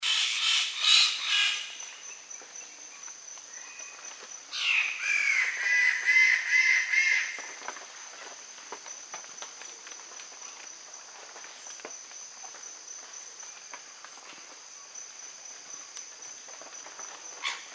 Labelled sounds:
Standardwing (Semioptera wallacii)
- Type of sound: song
- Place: north of Weda Resort, Central Halmahera, North Maluku (approx location), Indonesia
- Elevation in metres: 120
- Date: 2016-10-07 06:30